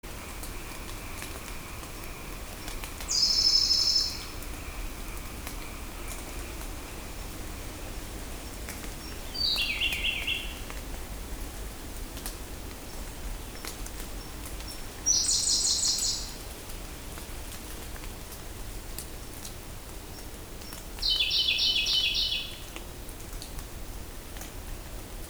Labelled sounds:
Siberian Blue Robin (Larvivora cyane)
- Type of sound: song
- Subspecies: bochaiensis
- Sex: male
- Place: Gornyy Khutor, Chernigovskiy rayon, Primorskiy kray, Russian Federation
- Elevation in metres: 180
- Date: 2015-05-17 20:30